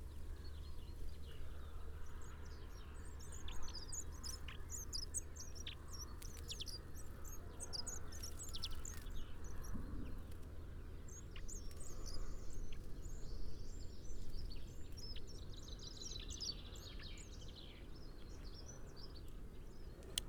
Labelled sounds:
Dunnock (Prunella modularis)
- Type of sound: song